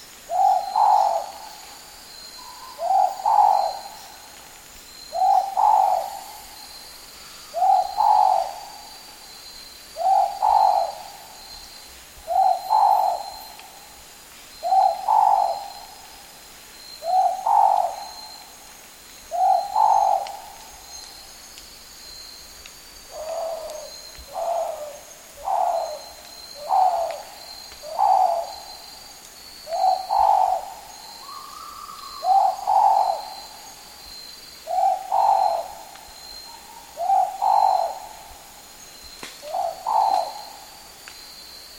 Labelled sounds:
Ochre-bellied Boobook (Ninox ochracea)
- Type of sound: song